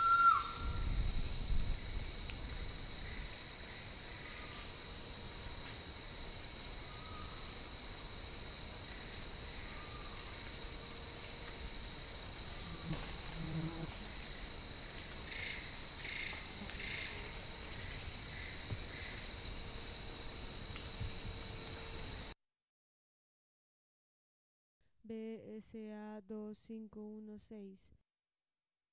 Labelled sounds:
Pavonine Quetzal (Pharomachrus pavoninus)